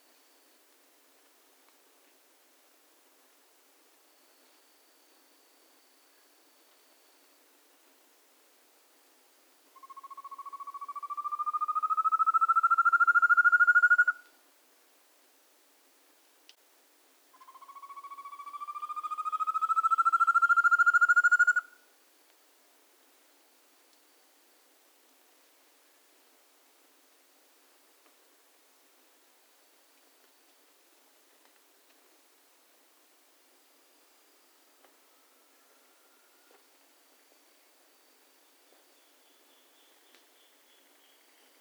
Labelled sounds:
Rufous-tailed Antthrush (Chamaeza ruficauda)
- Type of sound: song